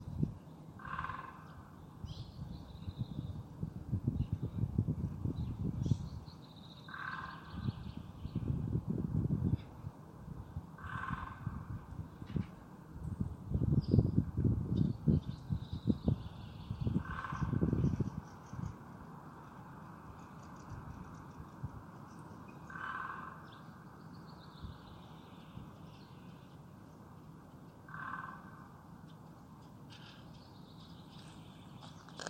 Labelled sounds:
Great Spotted Woodpecker (Dendrocopos major)
- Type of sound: drumming
- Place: Vasaparken, Stockholm (near Stockholm), Stockholm Municipality, Stockholms län, Sweden
- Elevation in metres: 30
- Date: 2021-04-18 06:30